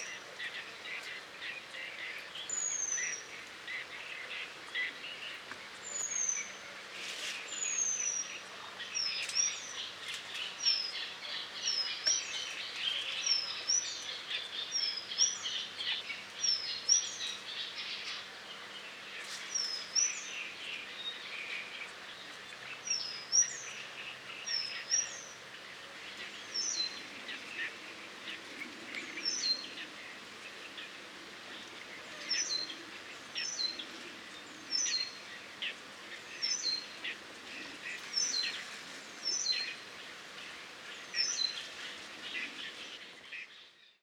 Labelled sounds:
Eurasian Penduline Tit (Remiz pendulinus)